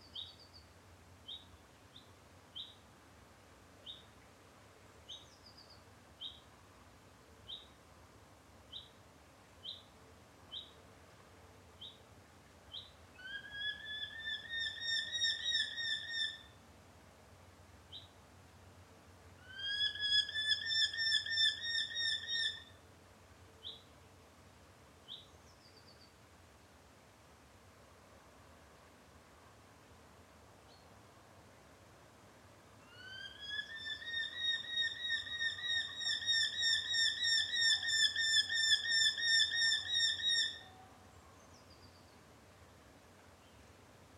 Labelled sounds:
Eurasian Hobby (Falco subbuteo)